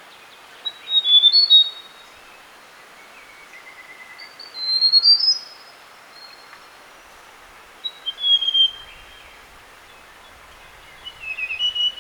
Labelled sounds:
Mountain Tailorbird (Phyllergates cucullatus)
- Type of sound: song